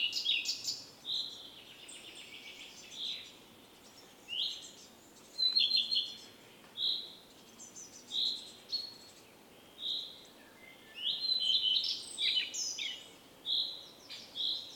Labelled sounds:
Common Redstart (Phoenicurus phoenicurus)
- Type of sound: song